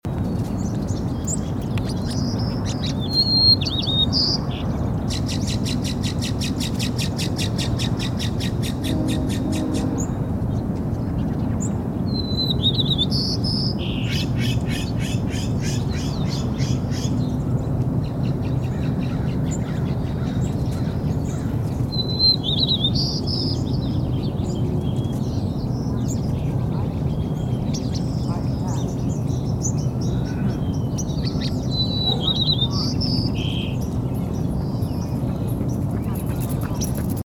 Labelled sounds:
White-crowned Sparrow (Zonotrichia leucophrys)
- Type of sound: call, song
- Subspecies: gambelii
- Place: East Portal Park Sacramento, Sacramento County, California, United States
- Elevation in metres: 10
- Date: 2022-03-11 07:51